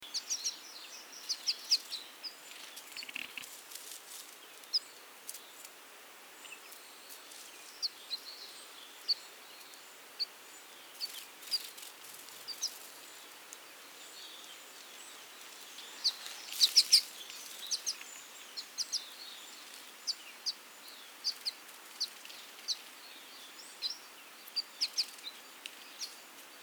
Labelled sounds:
Cape Siskin (Crithagra totta)
- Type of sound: call
- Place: Harold Porter Botanical garden, Betty's Bay, Western Cape, South Africa
- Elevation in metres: 40
- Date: 2019-11-19 10:49